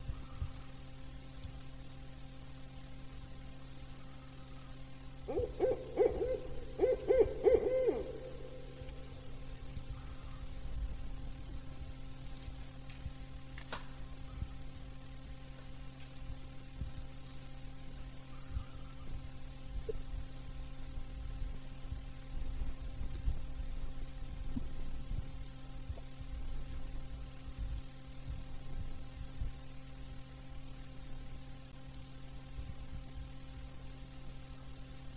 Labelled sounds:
Barred Owl (Strix varia)
- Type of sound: call
- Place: Venner Meadows Road, Okanagan-Similkameen, British Columbia, Canada
- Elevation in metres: 1300
- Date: 1989-04-08 20:30
- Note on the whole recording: /Users/peterward/Desktop/Sony ECM19B mic, 18 in parabola with Marantz cassette deck.pdf Bass roll-off filter on microphone. No modifications to recordings